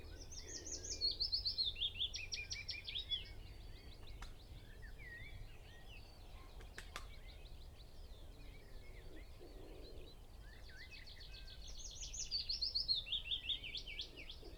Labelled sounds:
Willow Warbler (Phylloscopus trochilus)
- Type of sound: song